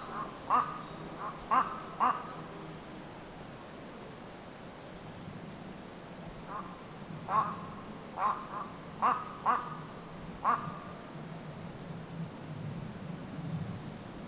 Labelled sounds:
Northern Raven (Corvus corax)
- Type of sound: call